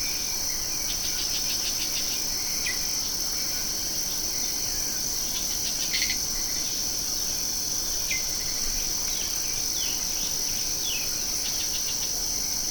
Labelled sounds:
Bougainville Monarch (Monarcha erythrostictus)
- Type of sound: call